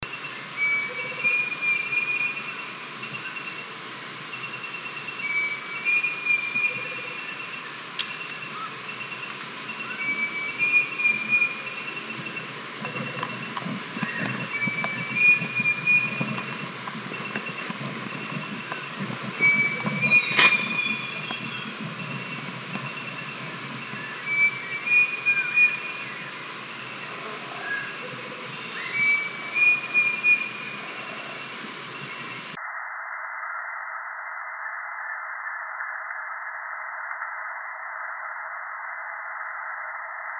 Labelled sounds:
Pavonine Cuckoo (Dromococcyx pavoninus)
- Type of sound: song
- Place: Forestal Belga (Cruce Caballero), San Pedro, Misiones, Argentina
- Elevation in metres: 420
- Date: 2019-10-13 20:00
- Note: BLL513/17. Aves Argentinas/AOP (Informe Aves Forestal Belga). Muy de fondo, y con buenos auriculares, distinguir tres veces un sexo y el sexo opuesto casi inaudible al final del tercer canto, la vocalización grave y nasal a los 1,8 kHerz " páu, páu, páu, páu, páu, páuuu..." , discutida en el informe, y en estudio. Thamnophilus schistaceus?!! o Dysithamnus mentalis como sería lógico por su distribución? la grabación es casi idéntica, por no decir igual, a T. schistaceus capitalis XC475366 de Jerome Fischer, de Ecuador, por dar un ejemplo